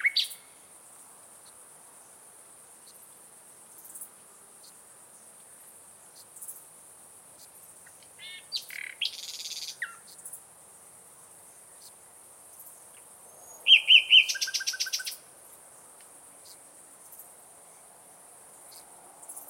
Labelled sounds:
Common Nightingale (Luscinia megarhynchos)
- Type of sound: song